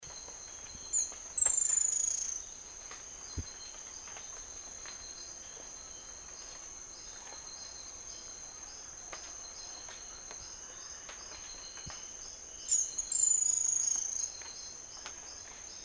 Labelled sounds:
Golden-crowned Spadebill (Platyrinchus coronatus)
- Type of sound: song
- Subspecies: superciliaris
- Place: Playa de Oro, Esmeraldas, Ecuador
- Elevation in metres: 150
- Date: 2008-11-26 08:30
- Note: Given from a perch 2m above the ground near a light gap in relatively open forest understory